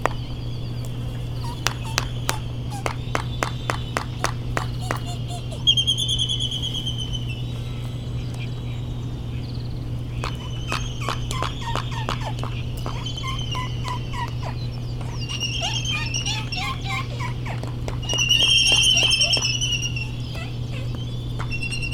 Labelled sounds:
Laysan Albatross (Phoebastria immutabilis)